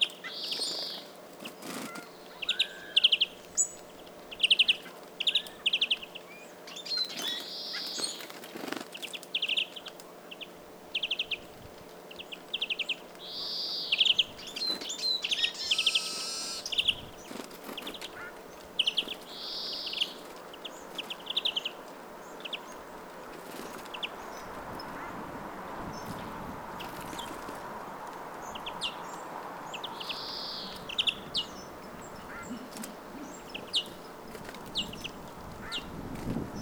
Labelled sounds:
European Greenfinch (Chloris chloris)
- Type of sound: call